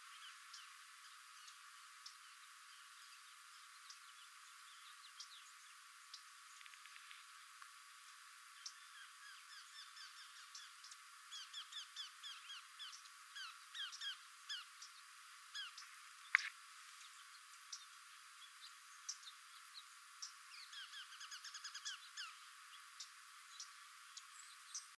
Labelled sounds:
Rufous-crowned Sparrow (Aimophila ruficeps)